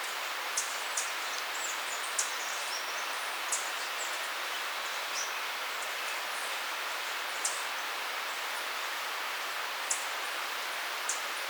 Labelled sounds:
Multicolored Tanager (Chlorochrysa nitidissima)
- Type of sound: song